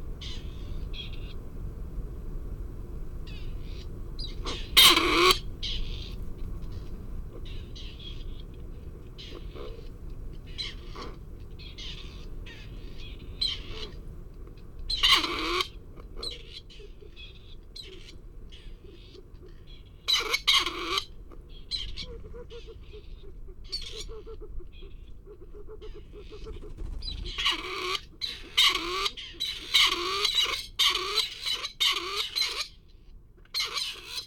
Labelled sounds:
Grey Partridge (Perdix perdix)
- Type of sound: call